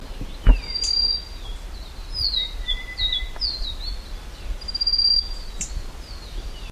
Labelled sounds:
Rufous-faced Warbler (Abroscopus albogularis)
- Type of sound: Song
- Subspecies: fulvifacies
- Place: Alishan Township, Chiayi County, Taiwan
- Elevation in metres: 1600
- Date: 2010-06-09